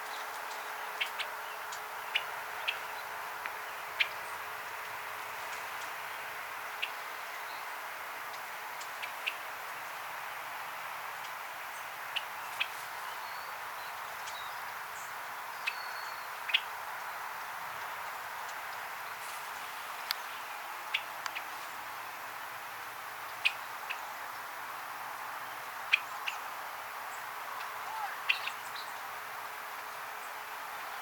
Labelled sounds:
Red-winged Blackbird (Agelaius phoeniceus)
- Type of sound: song